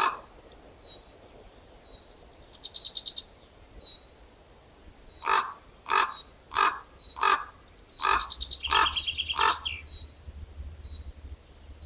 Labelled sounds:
Northern Raven (Corvus corax)
- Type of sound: call